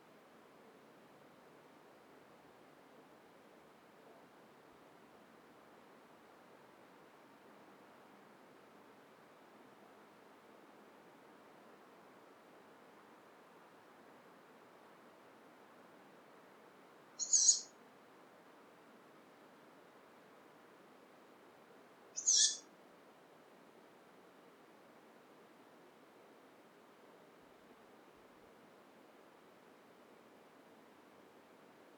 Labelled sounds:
Tawny Owl (Strix aluco)
- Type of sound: begging call